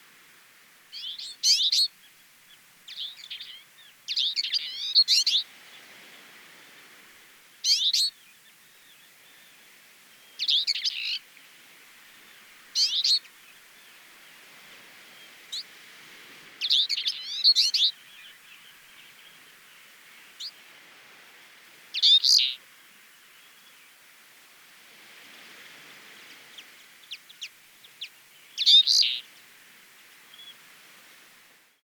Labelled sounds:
Twite (Linaria flavirostris)
- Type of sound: song